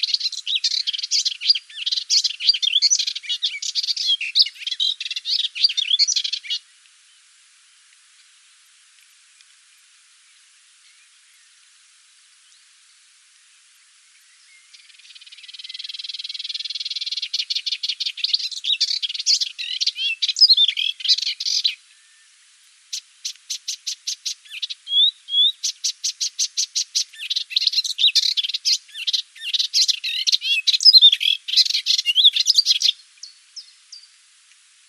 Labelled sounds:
Melodious Warbler (Hippolais polyglotta)
- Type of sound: song